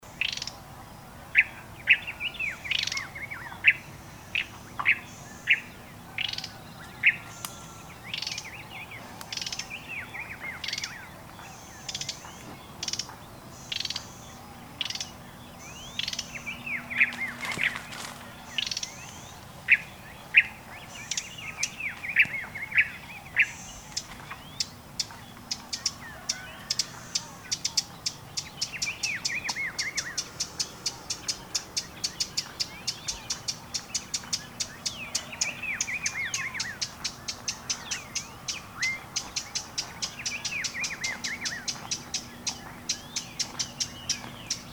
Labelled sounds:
Banded Wren (Thryophilus pleurostictus)
- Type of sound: alarm call, call
- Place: La Paz Department, Honduras
- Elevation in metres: 600
- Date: 2020-08-04 06:30